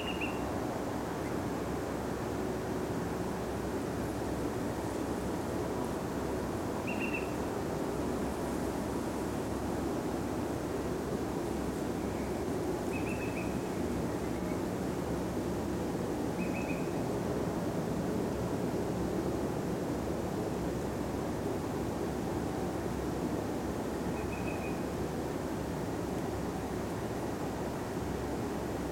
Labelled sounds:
Eurasian Whimbrel (Numenius phaeopus)
- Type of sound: nocturnal flight call